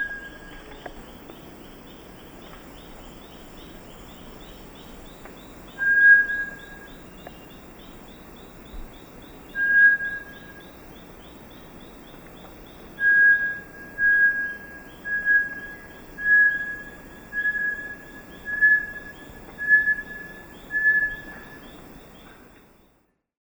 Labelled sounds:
Bartlett's Tinamou (Crypturellus bartletti)
- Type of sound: song